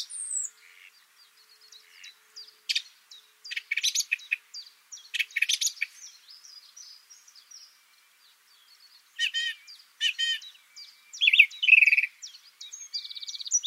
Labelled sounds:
Song Thrush (Turdus philomelos)
- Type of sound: Song